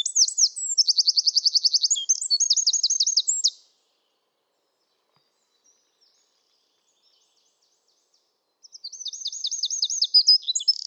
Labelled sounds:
Eurasian Wren (Troglodytes troglodytes)
- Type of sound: song